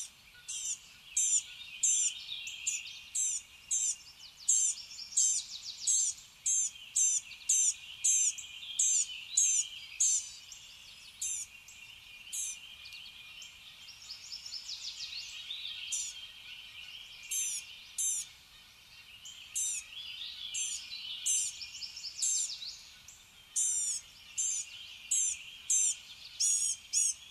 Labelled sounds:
Blue-grey Gnatcatcher (Polioptila caerulea)
- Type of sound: song